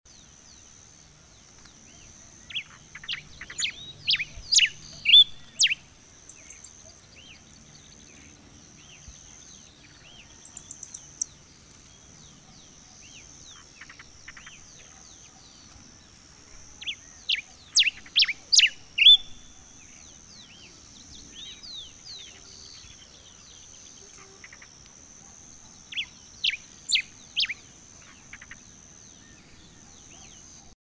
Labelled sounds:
Diuca Finch (Diuca diuca)
- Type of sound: song
- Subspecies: diuca
- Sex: male
- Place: Mahuida, La Reina, Santiago, Chile
- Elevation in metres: 850
- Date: 2012-11-13 18:30